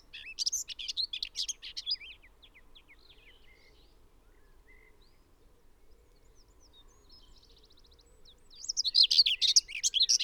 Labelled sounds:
Common Whitethroat (Curruca communis)
- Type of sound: song